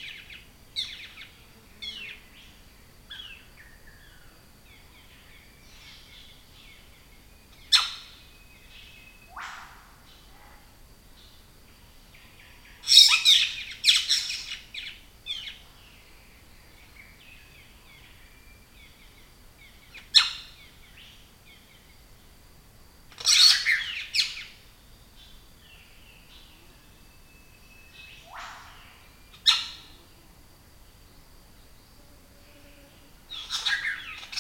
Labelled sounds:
Tooth-billed Bowerbird (Scenopoeetes dentirostris)
- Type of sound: song